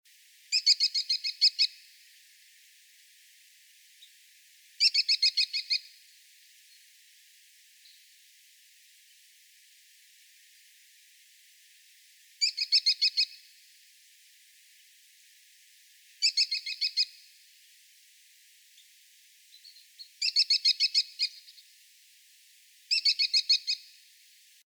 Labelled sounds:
American Kestrel (Falco sparverius)
- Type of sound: call
- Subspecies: sparverius
- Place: La Corona Abajo, Sierra San Pedro Martir, Baja California, Mexico
- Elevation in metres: 2200
- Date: 2001-06-14 17:20
- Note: calls by a female that was strafing a Red-tailed Hawk